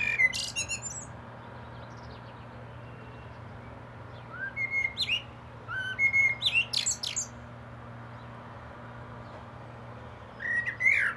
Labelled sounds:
Common Blackbird (Turdus merula)
- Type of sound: song